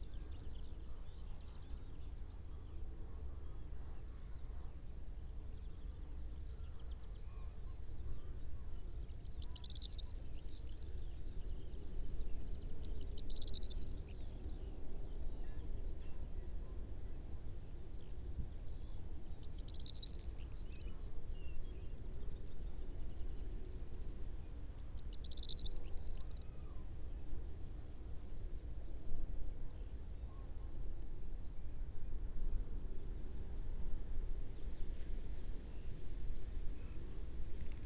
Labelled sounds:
Corn Bunting (Emberiza calandra)
- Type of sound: song